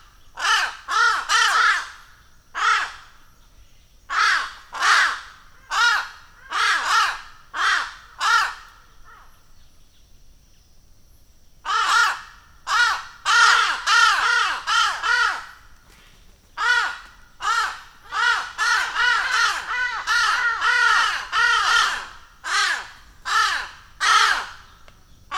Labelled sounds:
White-billed Crow (Corvus woodfordi)
- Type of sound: call